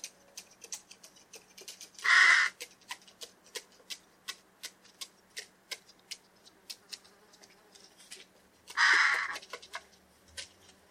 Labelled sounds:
Hooded Crow (Corvus cornix)